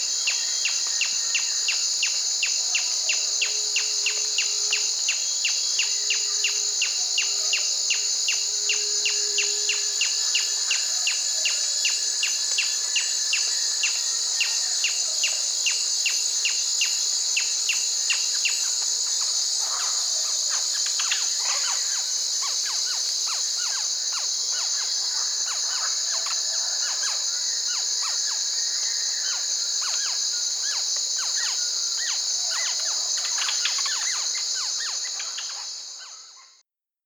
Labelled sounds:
Blue-necked Jacamar (Galbula cyanicollis)
- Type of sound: call